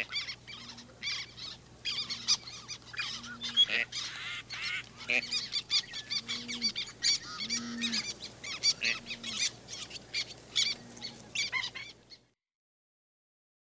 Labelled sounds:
Gadwall (Mareca strepera)
- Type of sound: call